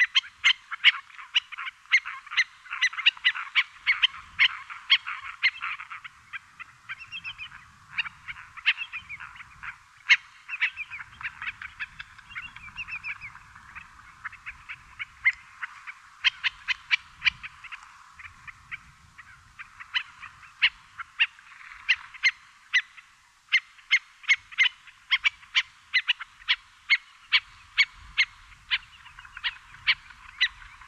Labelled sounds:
Black-necked Stilt (Himantopus mexicanus)
- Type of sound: call